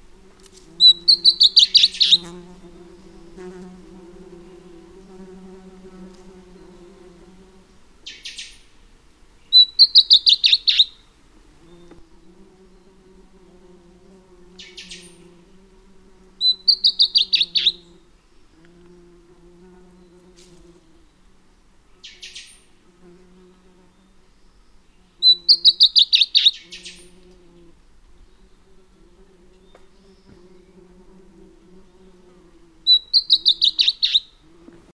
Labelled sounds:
Bertoni's Antbird (Drymophila rubricollis)
- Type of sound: song